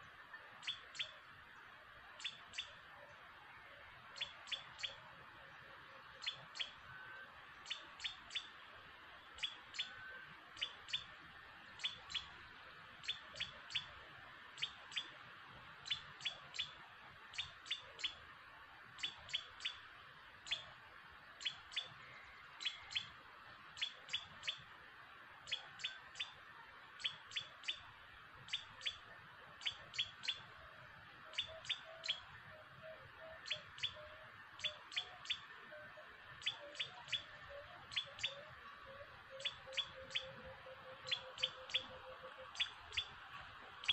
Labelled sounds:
Winding Cisticola (Cisticola marginatus)
- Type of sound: call
- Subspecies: suahelicus
- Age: adult
- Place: Mandegee farm, oloitoktok, Kenya
- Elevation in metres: 1500
- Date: 2020-12-03 9:32
- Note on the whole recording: bird on top of a small bush